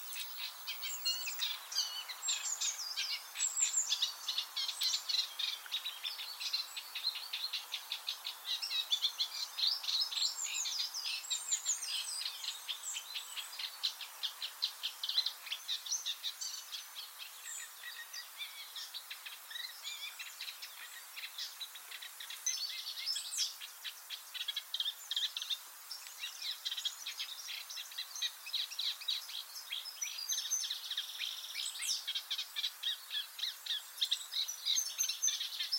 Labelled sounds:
Eurasian Reed Warbler (Acrocephalus scirpaceus)
- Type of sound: song